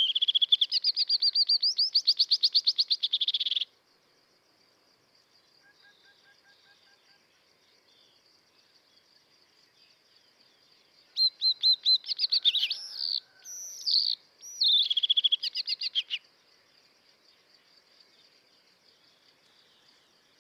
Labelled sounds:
Littoral Rock Thrush (Monticola imerina)
- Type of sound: song